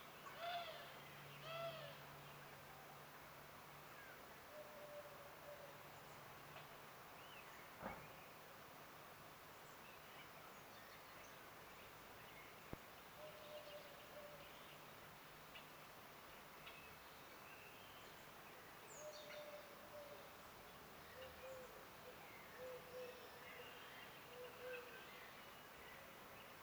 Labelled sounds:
Eurasian Collared Dove (Streptopelia decaocto)
- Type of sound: call, flight call
- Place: Park Zdrojowy, Jelenia Góra, Dolnośląskie, Poland
- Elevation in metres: 340
- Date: 2020-07-04 17:25